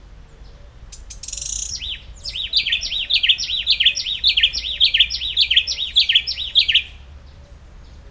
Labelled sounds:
Isthmian Wren (Cantorchilus elutus)
- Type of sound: call, song
- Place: El Valle de Antón, Coclé Province, Panama
- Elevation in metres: 600
- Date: 2017-09-24 07:46
- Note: A churr blended into a song